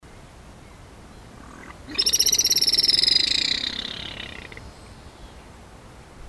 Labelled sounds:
Bogota Rail (Rallus semiplumbeus)
- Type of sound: song
- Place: La Florida Parque, Colombia
- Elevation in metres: 2550
- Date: 2011-11-27 8:12